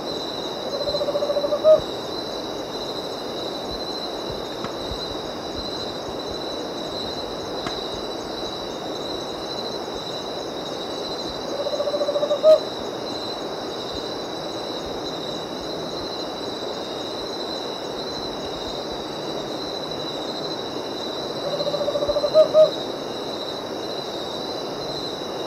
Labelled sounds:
Tropical Screech Owl (Megascops choliba)
- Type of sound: call